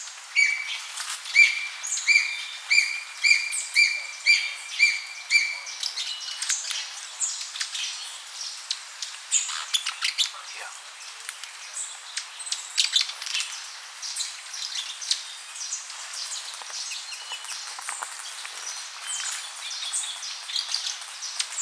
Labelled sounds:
Ornate Hawk-Eagle (Spizaetus ornatus)
- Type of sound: begging call, call
- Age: juvenile
- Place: El 18, Valle del Caucae, Colombia
- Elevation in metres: 2000
- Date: 2020-01-19 08:30